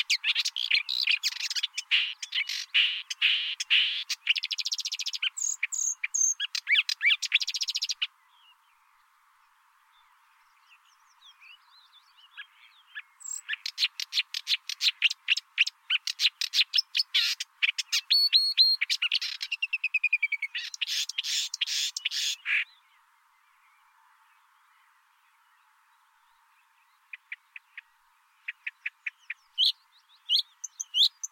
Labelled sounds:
Marsh Warbler (Acrocephalus palustris)
- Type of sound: song